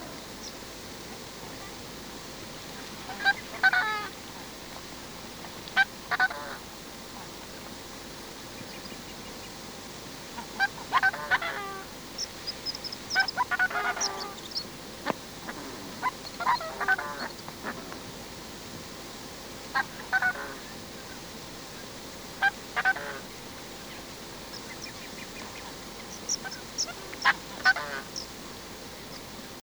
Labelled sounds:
Coscoroba Swan (Coscoroba coscoroba)
- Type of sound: call